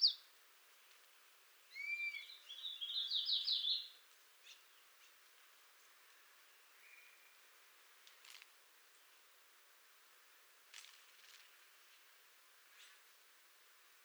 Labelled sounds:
Red-faced Warbler (Cardellina rubrifrons)